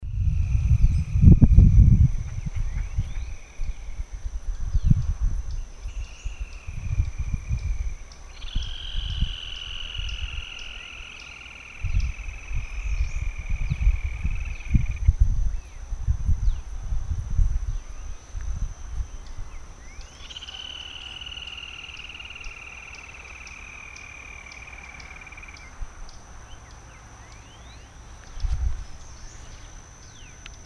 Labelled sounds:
Ruddy Crake (Laterallus ruber)
- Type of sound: song
- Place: San Antonio de Oriente (near Tegucigalpa), Francisco Morazan, Honduras
- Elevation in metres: 750
- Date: 2014-06-01 08:00